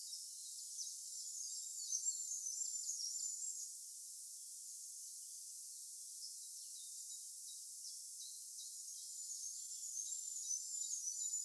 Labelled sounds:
Goldcrest (Regulus regulus)
- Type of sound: song